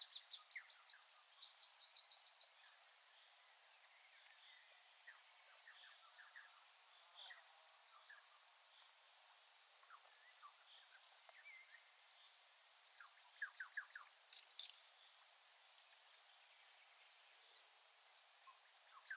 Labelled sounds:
Common Shelduck (Tadorna tadorna)
- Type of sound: call